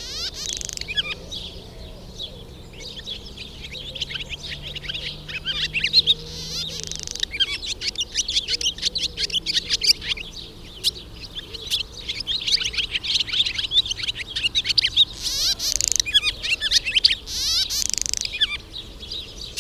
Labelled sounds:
Barn Swallow (Hirundo rustica)